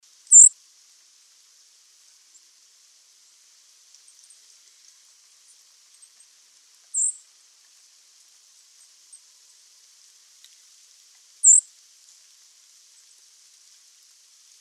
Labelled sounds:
White-throated Sparrow (Zonotrichia albicollis)
- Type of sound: call
- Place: Zwin, Knokke-Heist, West-Vlaanderen, Belgium
- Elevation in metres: 0
- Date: 2020-10-13